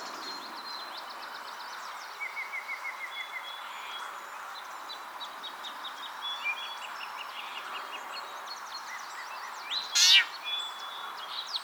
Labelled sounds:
Yellow-breasted Chat (Icteria virens)
- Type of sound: call